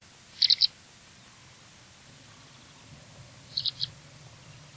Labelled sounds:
Greater Short-toed Lark (Calandrella brachydactyla)
- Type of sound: flight call
- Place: Tagdilt Track, Boumalne du Dades, Morocco
- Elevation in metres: 1600
- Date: 2012-04-30 06:00